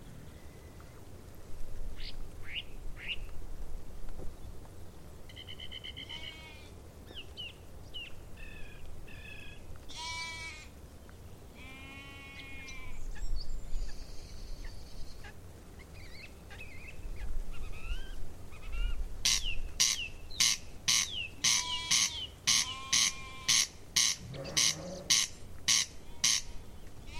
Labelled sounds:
Corn Crake (Crex crex)
- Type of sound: song